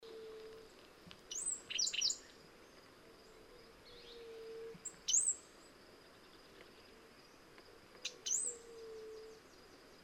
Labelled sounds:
Five-striped Sparrow (Amphispizopsis quinquestriata)
- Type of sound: song
- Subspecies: septentrionalis
- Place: Road to Santa Rosa at km 243 on Hwy 16, Sonora, Mexico
- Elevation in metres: 800
- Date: 2013-08-17 09:00
- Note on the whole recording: Individual No 2, 4th recording of it